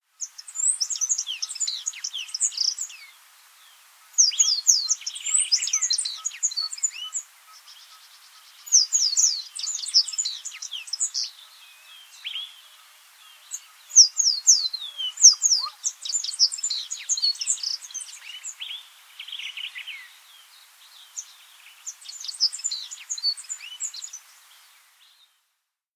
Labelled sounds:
Forest Canary (Crithagra scotops)
- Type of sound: call, song
- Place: Tharfield (near Port Alfred), Eastern Cape, South Africa
- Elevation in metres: 20
- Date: 2019-02-23 07:40
- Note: Singing from scrub habitat bordering rivering forest